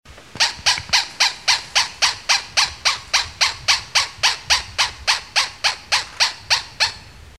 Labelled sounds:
Bicolored Hawk (Accipiter bicolor)
- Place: Patrocínio, Minas Gerais state, Brazil
- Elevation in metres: 1100
- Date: 2007-10-30 08:00
- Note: Female near the nest